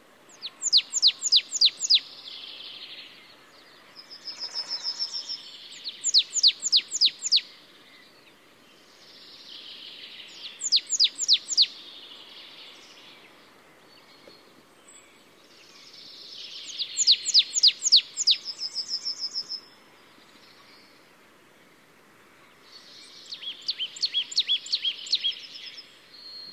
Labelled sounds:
Marsh Tit (Poecile palustris)
- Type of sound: song